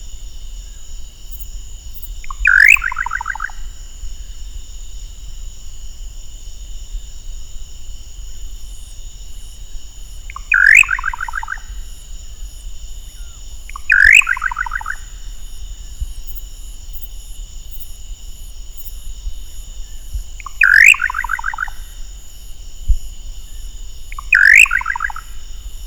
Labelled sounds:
Little Nightjar (Setopagis parvula)
- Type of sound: song
- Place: Catalão, Goiás, Brazil
- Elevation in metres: 850
- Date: 2018-08-24 20:30